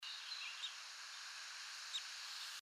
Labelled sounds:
Red Crossbill (Loxia curvirostra)
- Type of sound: flight call
- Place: Diamondfield Jack Campground, South Hills, Sawtooth National Forest, Cassia County, Idaho, United States
- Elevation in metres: 2100
- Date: 2018-06-14 07:21
- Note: Type 2; excerpted from Cassia Crossbill recording at end